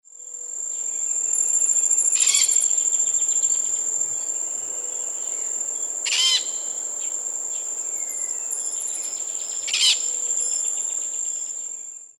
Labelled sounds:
Bronze-winged Parrot (Pionus chalcopterus)
- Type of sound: flight call
- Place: Esmeraldas: Playa de Oro, village and vicinity, Río Santiago, Ecuador
- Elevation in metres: 60
- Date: 1996-06-21
- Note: Moore et al. 2013: Bird Sounds of Ecuador DVD 1-2 birds